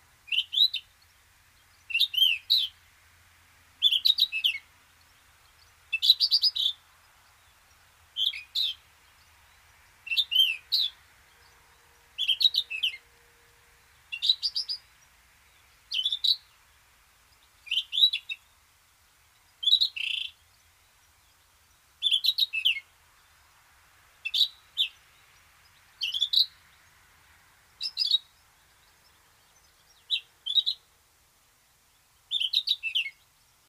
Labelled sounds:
Rufous-tailed Scrub Robin (Cercotrichas galactotes)
- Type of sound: song